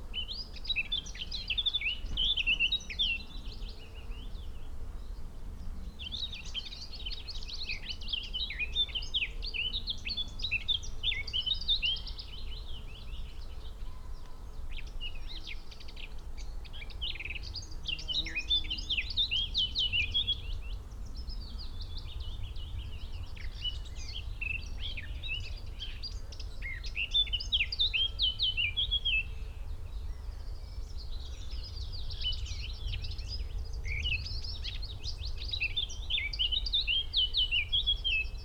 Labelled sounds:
Eurasian Blackcap (Sylvia atricapilla)
- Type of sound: song